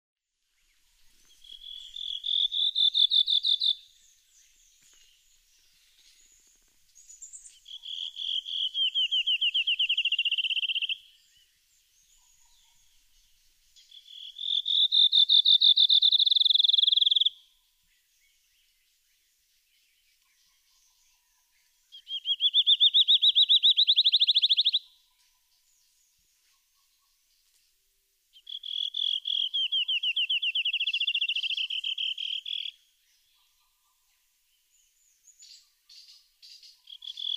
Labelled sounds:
Stripe-throated Jery (Neomixis striatigula)
- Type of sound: song
- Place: Ranomafana National Park, Fianarantsoa, Madagascar
- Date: 2012-10-21 08:00